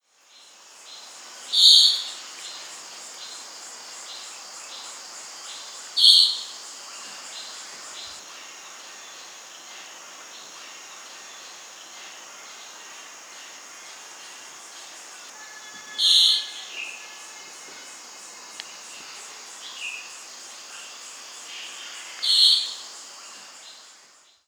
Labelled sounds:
Blue Whistling Thrush (Myophonus caeruleus)
- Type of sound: call
- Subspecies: eugenei
- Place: Wat Tham Pha Lae, Po, Wiang Kaen District, Chiang Rai, Thailand
- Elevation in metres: 480
- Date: 2023-03-05 14:18